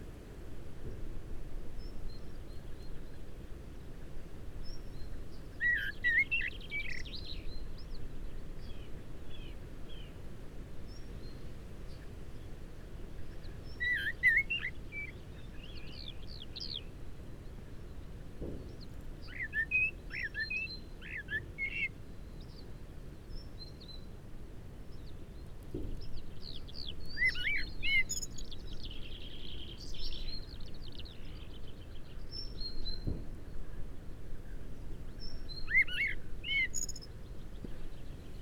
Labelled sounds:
Common Blackbird (Turdus merula)
- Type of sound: song